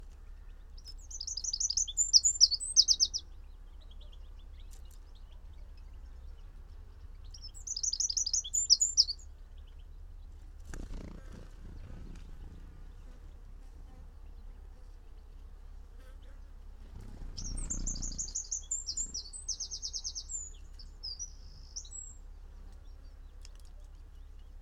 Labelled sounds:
Eurasian Wren (Troglodytes troglodytes)
- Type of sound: song
- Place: Ballymoney, Wexford, County Wexford, Ireland
- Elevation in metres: 40
- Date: 2022-08-25 09:00